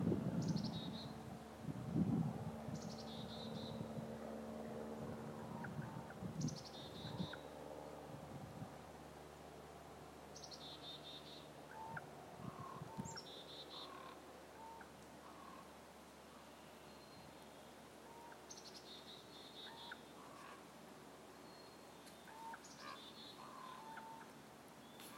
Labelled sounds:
Northern Raven (Corvus corax)
- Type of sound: call
- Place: Centennial Woods, Burlington, Chittenden County, Vermont, United States
- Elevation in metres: 60
- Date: 2019-05-04 14:19
- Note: The focal sounds in this recording were the nasally honks, for lack of a better term, as well as the more typical raven calls (to a lesser extent). This recording was not modified significantly, to my knowledge. The habitat was typical for this area of Centennial, an open, marshy environment in between stands of eastern white pine (among other trees). Here, the birds were flying. I think the strange nasally calls may have been from juveniles begging, but it is hard to tell (and I would love some assistance if possible). Four individuals were seen overall, and all appeared to be in varying stages of molt (particularly on the wings). A crow was also seen nearby, though I cannot remember how or if they interacted. More information, including photographs by my friend Kayley Dillon, can be found at this eBird link